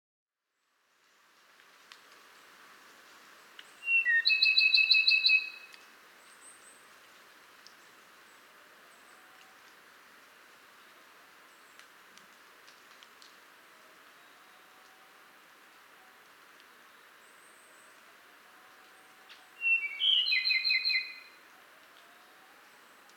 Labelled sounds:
Ryukyu Robin (Larvivora komadori)
- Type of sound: song
- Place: Amami forest, south-east part of Amami, Japan
- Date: 2015-05-30 8:00